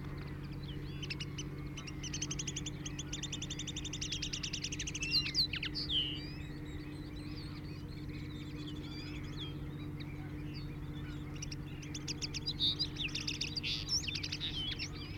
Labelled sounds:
Common Linnet (Linaria cannabina)